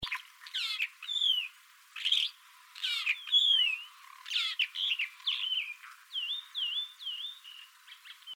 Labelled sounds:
Sooty Chat (Myrmecocichla nigra)
- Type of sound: song
- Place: Masuku Lodge, Choma, Southern, Zambia
- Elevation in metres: 1200
- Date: 2017-09-16 11:00